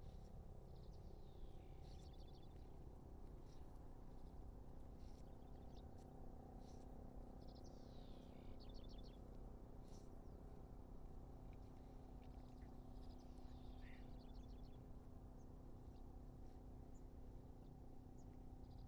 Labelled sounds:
Puna Pipit (Anthus brevirostris)
- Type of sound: song